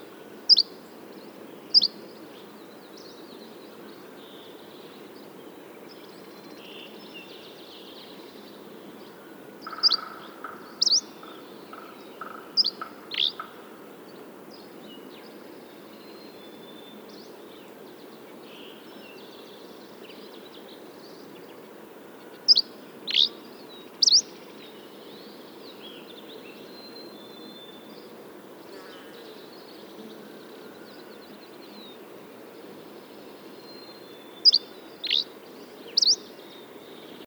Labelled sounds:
American Dusky Flycatcher (Empidonax oberholseri)
- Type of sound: song